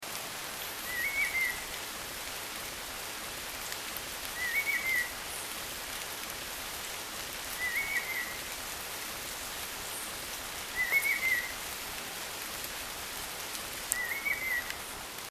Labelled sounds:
White-breasted Wood Wren (Henicorhina leucosticta)
- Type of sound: subsong
- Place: Camino a Reserva Biológica Alberto Manuel Brenes, San Ramón, Provincia de Alajuela, Costa Rica
- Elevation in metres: 750
- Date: 2018-01-05 11:00